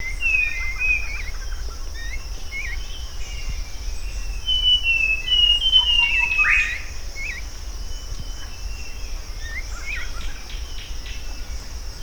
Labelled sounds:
Gabela Akalat (Sheppardia gabela)
- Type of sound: song
- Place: Kumbira - Gabela area (ANGOLA BIRDING ROUTE), Angola
- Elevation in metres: 1100
- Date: 2021-08-27 11:00